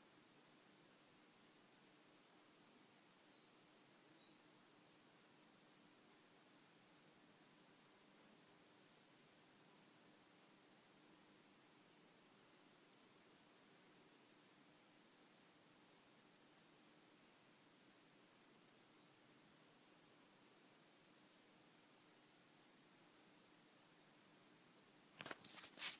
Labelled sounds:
Common Redstart (Phoenicurus phoenicurus)
- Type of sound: call